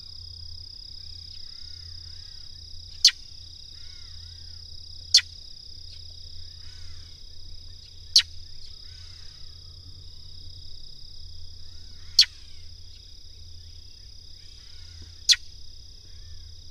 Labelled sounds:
Northern Mockingbird (Mimus polyglottos)
- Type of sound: call